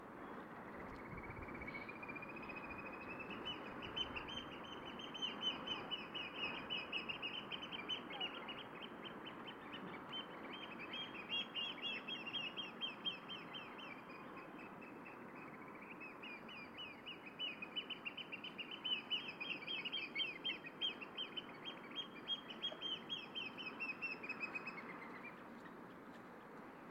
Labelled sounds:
Eurasian Oystercatcher (Haematopus ostralegus)
- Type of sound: call
- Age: adult
- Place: Vigo (near Baiona), Pontevedra, Galicia, Spain
- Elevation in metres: 0
- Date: 2022-11-01 09:00
- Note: High filter pass